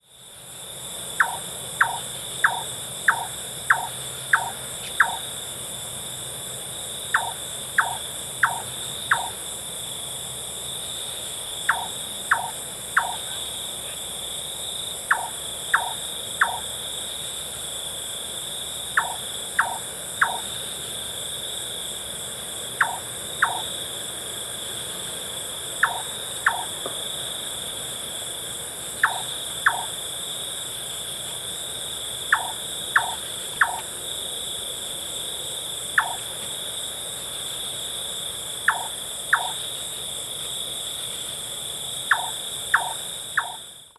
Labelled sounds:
Large-tailed Nightjar (Caprimulgus macrurus)
- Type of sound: call
- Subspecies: bimaculatus
- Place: Sumatra, Kabupaten Pelalawan, Riau, Indonesia
- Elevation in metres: 10
- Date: 2019-04-01 19:00